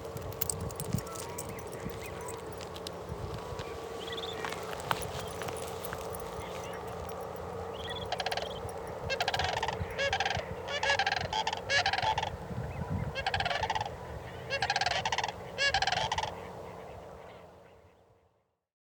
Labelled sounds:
Sandhill Crane (Antigone canadensis)